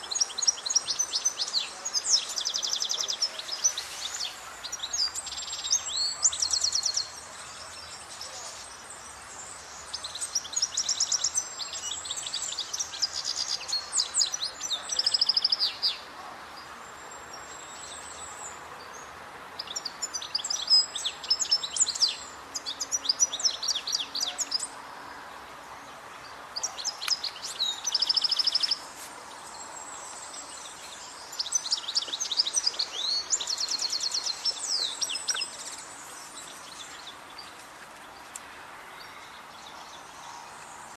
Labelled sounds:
European Goldfinch (Carduelis carduelis)
- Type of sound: song